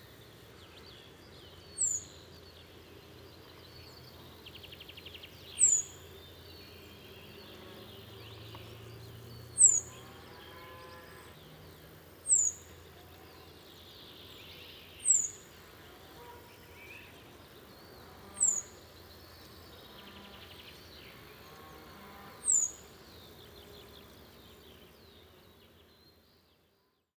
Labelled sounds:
Cirl Bunting (Emberiza cirlus)
- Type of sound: call